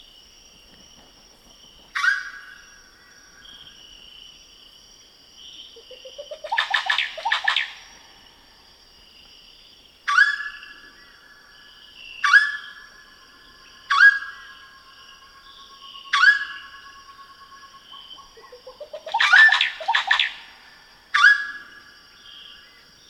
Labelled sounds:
Dusky-green Oropendola (Psarocolius atrovirens)
- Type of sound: call, song
- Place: Samaipata (near Cuevas), Florida, Departamento de Santa Cruz, Bolivia
- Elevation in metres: 1400
- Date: 2020-12-07 18:04